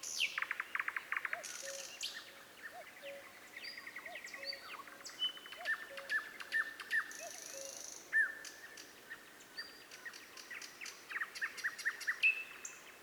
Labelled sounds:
Thrush Nightingale (Luscinia luscinia)
- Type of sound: song